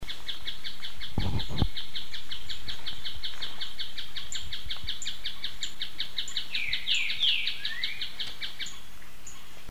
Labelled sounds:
Mouse-colored Tapaculo (Scytalopus speluncae)
- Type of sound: song
- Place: Serra do Mar National Park - Santa Virginia - Sao Paulo State, Brazil
- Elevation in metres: 1000